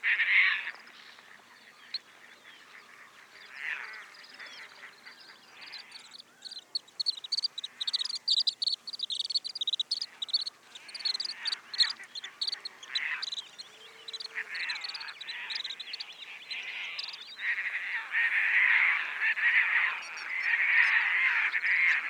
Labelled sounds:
Caspian Tern (Hydroprogne caspia)
- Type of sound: call